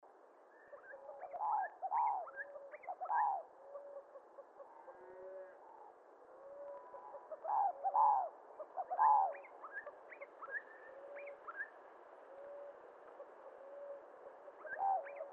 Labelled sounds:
Inca Dove (Columbina inca)
- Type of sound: song
- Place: Rancho Santa Barbara, Sonora, Mexico
- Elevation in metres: 1200
- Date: 2018-05-11 08:17
- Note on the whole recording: excited song by one, then counter-singing with another; (growl song--Pieplow)